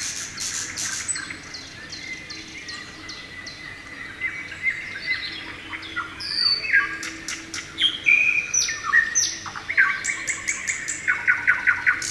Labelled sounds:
Thrush Nightingale (Luscinia luscinia)
- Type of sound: song